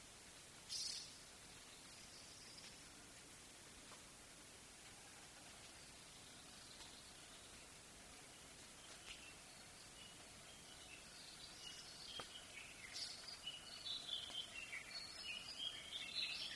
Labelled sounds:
White-browed Shortwing (Brachypteryx montana)
- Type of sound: song